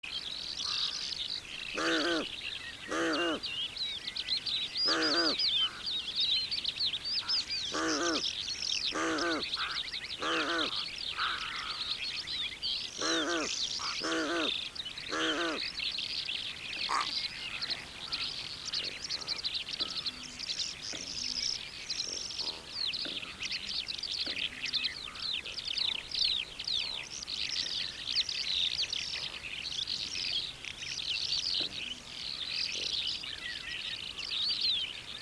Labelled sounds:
Rook (Corvus frugilegus)
- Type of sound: song
- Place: Apanasenkovskiy rayon, Stavropolskiy kray, Russian Federation
- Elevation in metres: 10
- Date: 2017-04-16 05:00